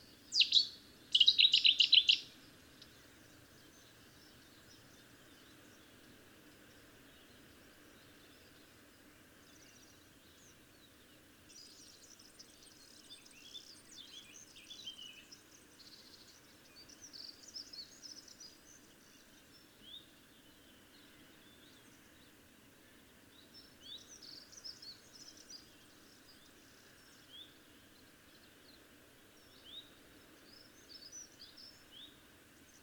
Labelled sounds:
Cetti's Warbler (Cettia cetti)
- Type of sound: song